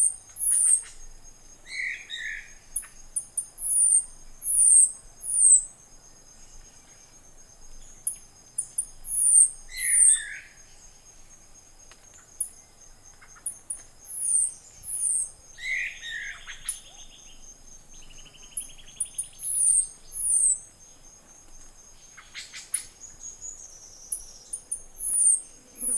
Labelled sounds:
Pectoral Sparrow (Arremon taciturnus)
- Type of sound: canto